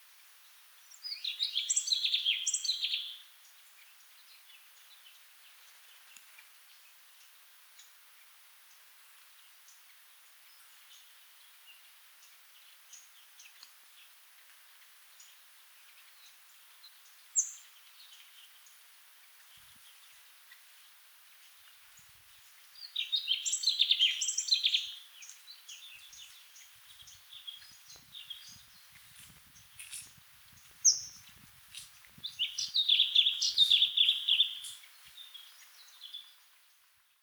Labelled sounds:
Orange-bellied Leafbird (Chloropsis hardwickii)
- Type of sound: song
- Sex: male
- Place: Phou Sam Soum, Xiangkhouang Province, Laos
- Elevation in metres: 2400
- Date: 2021-01-19 13:30
- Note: Singing from quite high in canopy. Ssp. probably melliana, though nominate may also occur